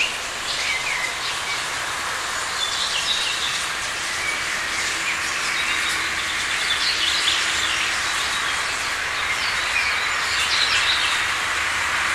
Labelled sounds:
Black Woodpecker (Dryocopus martius)
- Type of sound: song